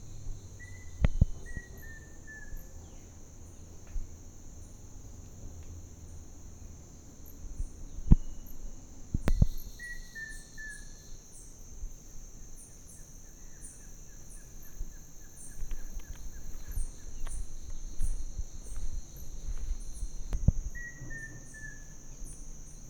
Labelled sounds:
Black-faced Antthrush (Formicarius analis)
- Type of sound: song
- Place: Reserva Río Claro, Colombia
- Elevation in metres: 320
- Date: 2018-09-08 08:30
- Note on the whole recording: Amplified, applied high-pass filter and cleaned for background noises